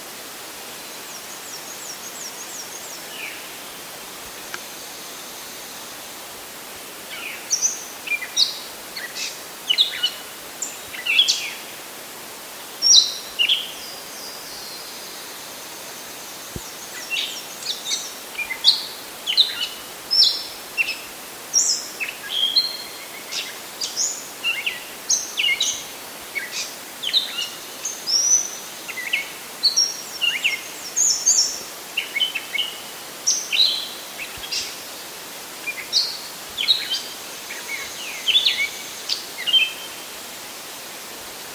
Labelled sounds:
Grey Catbird (Dumetella carolinensis)
- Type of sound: song